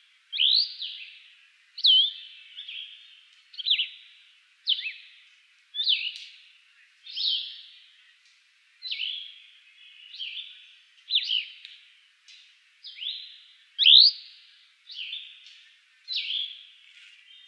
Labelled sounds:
Cassin's Vireo (Vireo cassinii)
- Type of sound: song